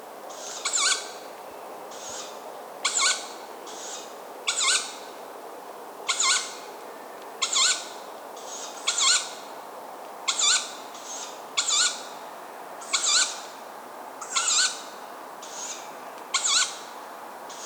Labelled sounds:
Tawny Owl (Strix aluco)
- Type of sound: begging call